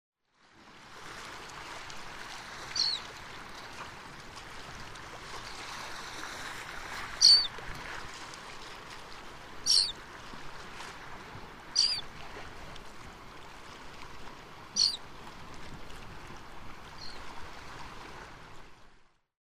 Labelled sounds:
Greater Crested Tern (Thalasseus bergii)
- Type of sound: call
- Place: Al Juwairiya, Ash Sharqiyah South Governorate, Oman
- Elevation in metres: 0
- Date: 2023-01-20 08:00